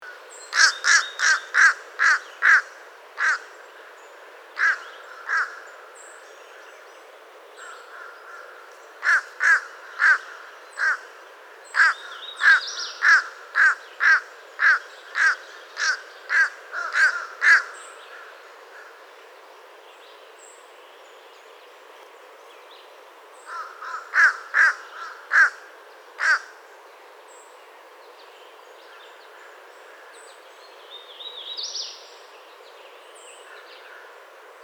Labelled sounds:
Fish Crow (Corvus ossifragus)
- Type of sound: call
- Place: Redding Recreaction Area, Ozark NF, Franklin Co., Arkansas, United States
- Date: 2009-04-25 10:00
- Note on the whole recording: calls given by a pair in some kind of a display flight overhead...they would fly in circles over a small area giving these calls